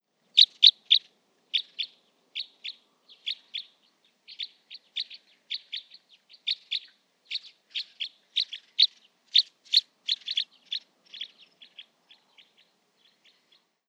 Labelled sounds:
Red Crossbill (Loxia curvirostra)
- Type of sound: flight call
- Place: Bäcksjön, Umeå, Västerbottens län, Sweden
- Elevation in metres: 70
- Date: 2021-12-15 11:00